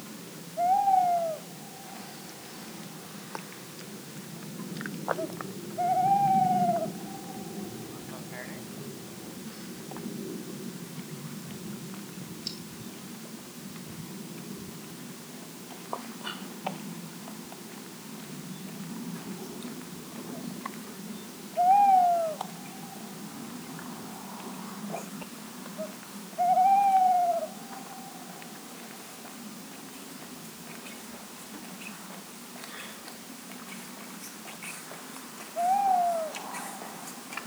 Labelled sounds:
Tawny Owl (Strix aluco)
- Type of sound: song
- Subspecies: sylvatica
- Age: adult
- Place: İbradı, Antalya, Turkey
- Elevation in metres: 500
- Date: 2023-05-06 22:30